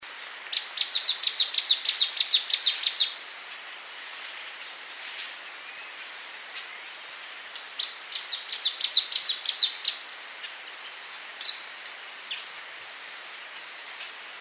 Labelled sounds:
Streak-capped Antwren (Terenura maculata)
- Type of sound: call
- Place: Reserva Ecológica de Guapiaçu, RJ, Brazil
- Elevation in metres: 300
- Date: 2005-05-08 10:00